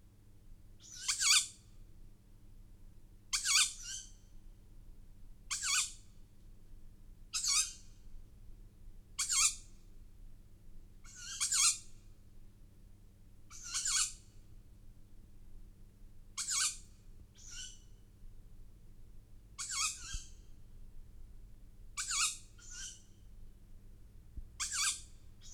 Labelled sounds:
Tawny Owl (Strix aluco)
- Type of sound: call